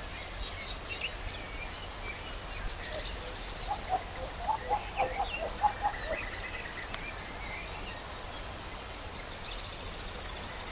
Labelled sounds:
Common Cuckoo (Cuculus canorus)